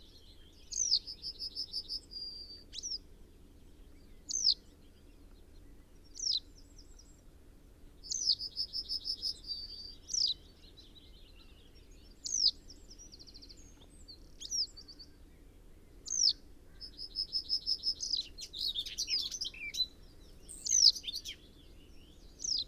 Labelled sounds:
Western Yellow Wagtail (Motacilla flava)